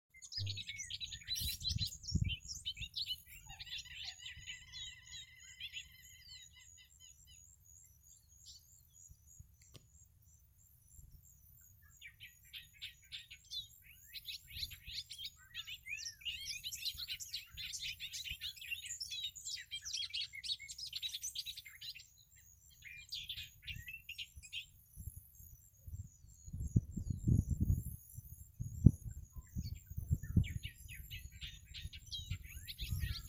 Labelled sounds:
Bobolink (Dolichonyx oryzivorus)
- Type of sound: call, song, subsong
- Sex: male
- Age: adult
- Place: Airport Guillermo Leon Valencia (near Popayán), Popayán, Cauca, Colombia
- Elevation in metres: 1700
- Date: 2020-04-07 09:00
- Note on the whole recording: Bird observed at the airport while doing birdwatching. There were three individuals